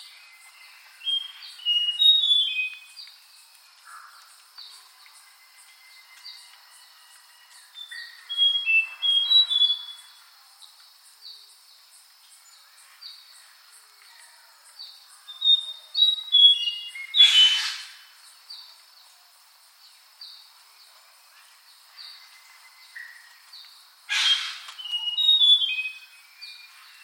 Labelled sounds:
Lesser Ground Robin (Amalocichla incerta)
- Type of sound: song
- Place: nr German Camp, Syoubri, Arfak Mountains, Indonesia
- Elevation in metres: 2000
- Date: 2017-09-12 15:00